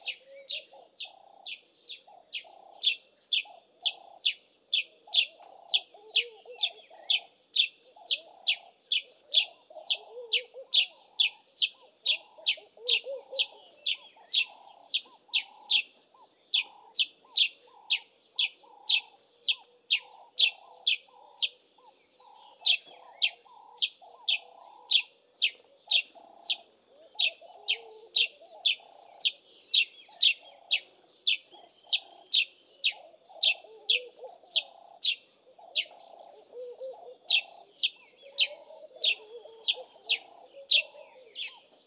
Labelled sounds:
Southern Grey-headed Sparrow (Passer diffusus)
- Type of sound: dawn song
- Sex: male
- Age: adult
- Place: Makana Local Municipality (near Grahamstown), Western District, Eastern Cape, South Africa
- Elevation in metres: 600
- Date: 2020-11-29 06:30
- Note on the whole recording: Bird heard calling in the dawn chorus in late spring from a large tree in a suburban garden